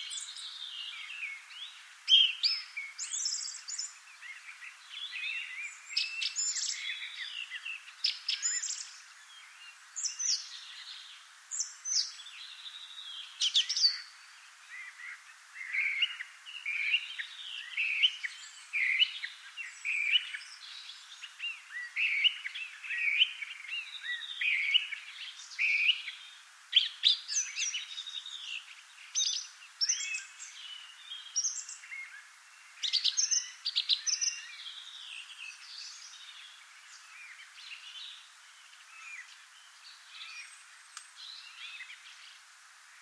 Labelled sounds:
Song Thrush (Turdus philomelos)
- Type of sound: song